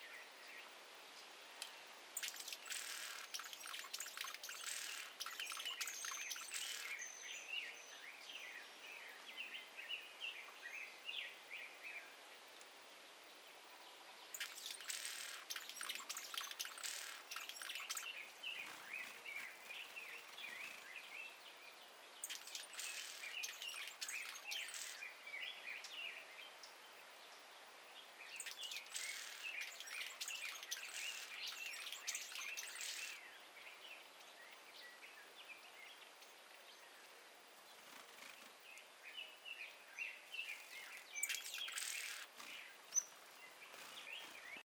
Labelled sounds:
Blue-throated Mountaingem (Lampornis clemenciae)
- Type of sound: song